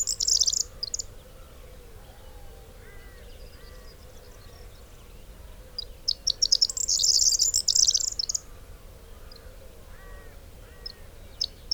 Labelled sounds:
Corn Bunting (Emberiza calandra)
- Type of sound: song